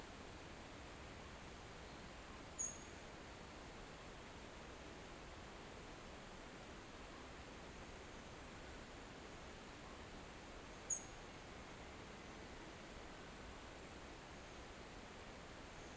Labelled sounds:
European Robin (Erithacus rubecula)
- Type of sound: call
- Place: Dubrava, Brescki rajon, Brest Region, Belarus
- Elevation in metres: 160
- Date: 2021-09-26 09:00